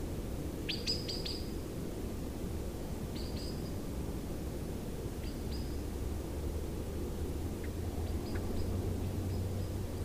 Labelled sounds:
Common Blackbird (Turdus merula)
- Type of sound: alarm call
- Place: Roosendaal, Roosendaal, Noord-Brabant, Netherlands
- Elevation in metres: 10
- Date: 2020-09-13 06:22